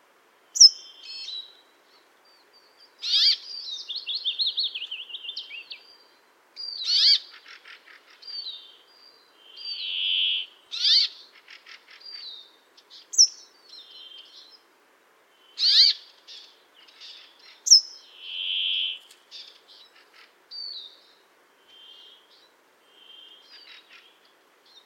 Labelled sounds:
Brambling (Fringilla montifringilla)